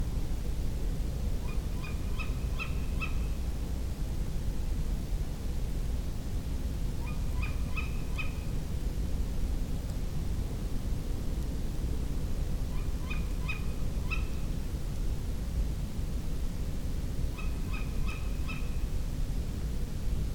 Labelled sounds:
Tawny Owl (Strix aluco)
- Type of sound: call
- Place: Arrondissement d'Aubusson (near Flayat), Creuse, Nouvelle-Aquitaine, France
- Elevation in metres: 750
- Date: 2024-04-06 23:30